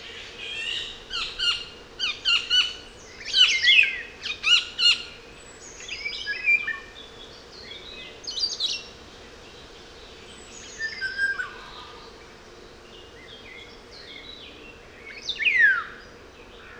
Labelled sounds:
Eurasian Golden Oriole (Oriolus oriolus)
- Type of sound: call, song
- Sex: male
- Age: adult
- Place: Suedsee, Laupheim, Biberach, Tübingen, Baden-Württemberg, Germany
- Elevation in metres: 500
- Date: 2023-05-19 11:00
- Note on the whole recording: Two males chasing each other through the canopy af a small wood. Different calls and song. High-Pass-filtered with frequency 500 Hz and roll-off 6 dB